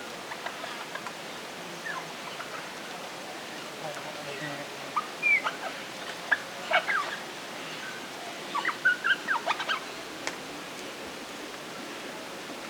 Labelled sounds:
Pale-headed Rosella (Platycercus adscitus)
- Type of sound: song